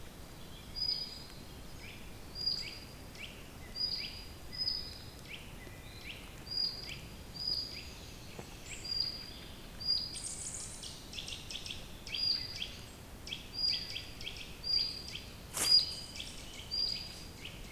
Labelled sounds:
Collared Flycatcher (Ficedula albicollis)
- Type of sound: song
- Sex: male
- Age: adult
- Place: Regéc, Gönc District, Borsod-Abaúj-Zemplén, Hungary
- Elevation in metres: 460
- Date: 2014-05-11 05:00
- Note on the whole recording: Not modified. Mature deciduous forest. At dawn. A female Ural Owl responds to playback in the background